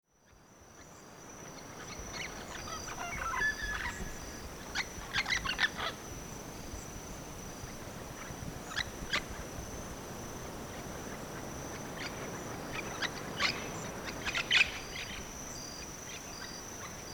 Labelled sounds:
Orange-winged Amazon (Amazona amazonica)
- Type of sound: flight call
- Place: Rio Kukenan camp on the way to Cerro Roraima, Bolivar, Venezuela
- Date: 2010-11-22